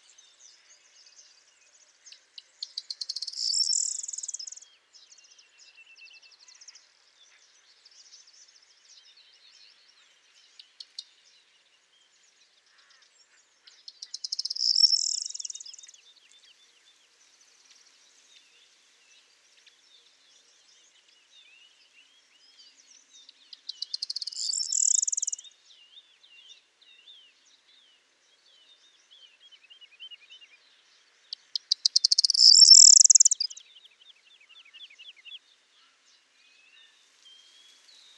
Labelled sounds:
Corn Bunting (Emberiza calandra)
- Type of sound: song